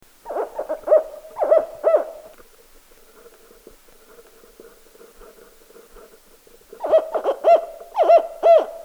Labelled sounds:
Fulvous Owl (Strix fulvescens)
- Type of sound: song
- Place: Cerro San Felipe, Oaxaca, Mexico
- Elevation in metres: 2900
- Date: 2015-03-31 05:50